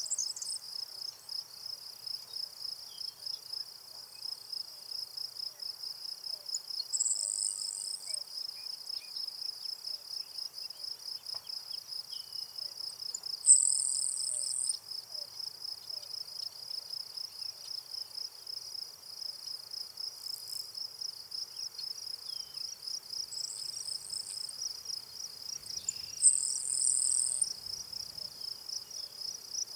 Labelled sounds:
Grasshopper Sparrow (Ammodramus savannarum)
- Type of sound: song